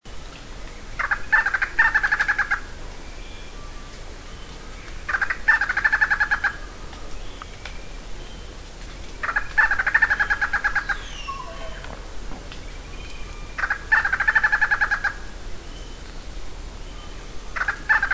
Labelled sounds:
Bananal Antbird (Cercomacra ferdinandi)
- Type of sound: song
- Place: Estação de Pesquisa do Canguçu - Pium - Tocantins State, Brazil
- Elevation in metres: 170
- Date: 2010-07-07